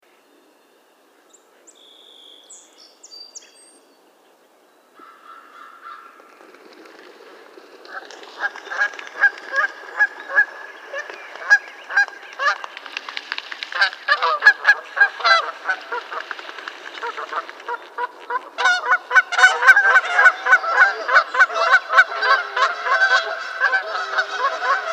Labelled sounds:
Canada Goose (Branta canadensis)
- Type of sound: alarm call, call, duet
- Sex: female, male
- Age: adult
- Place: Watts Flats WMA (near Panama), Chautauqua County, New York, United States
- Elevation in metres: 440
- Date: 2022-03-18 10:00
- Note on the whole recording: a male Canada Goose violently chase away another male who came too nearby. Both males and the female are raising heck. It's brief, things soon calm down